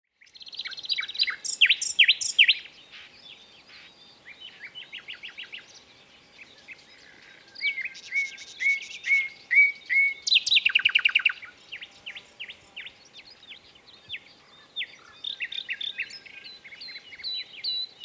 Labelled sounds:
Common Nightingale (Luscinia megarhynchos)
- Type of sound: song
- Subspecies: africana
- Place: Darkesh, Maneh Va Samalqan, North Khorasan Province, Iran
- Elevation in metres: 1200
- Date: 2022-04-29 07:35